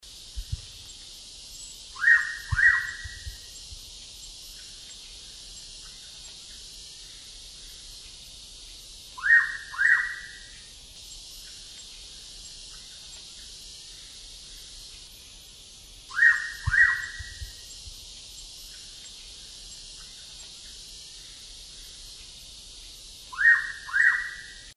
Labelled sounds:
Hooded Pitta (Pitta sordida)
- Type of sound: song
- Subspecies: palawanensis
- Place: Near Sabang, Palawan, Philippines
- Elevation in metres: 200
- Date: 2010-03-22 10:00